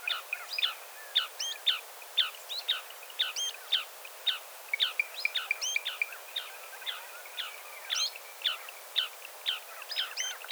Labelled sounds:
Neblina Tapaculo (Scytalopus altirostris)
- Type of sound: song